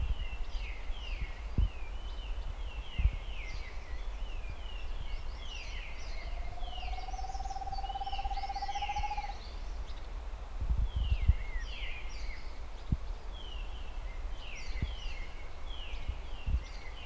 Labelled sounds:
Undulated Antpitta (Grallaria squamigera)
- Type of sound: song